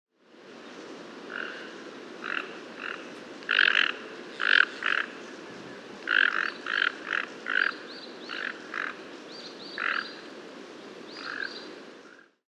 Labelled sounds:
Toco Toucan (Ramphastos toco)
- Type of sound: call
- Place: Calilegua NP, Jujuy, Argentina
- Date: 2013-10-21 07:00